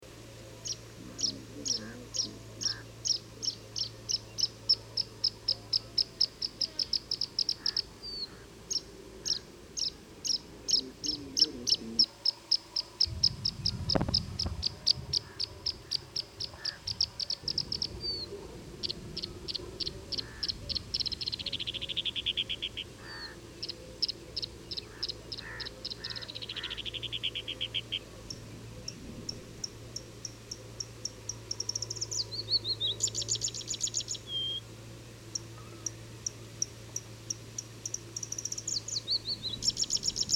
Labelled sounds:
Singing Bush Lark (Mirafra cantillans)
- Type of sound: flight call, song
- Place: Shokaliya village outskirts, Ajmer District, India
- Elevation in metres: 400
- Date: 2018-07-23 16:30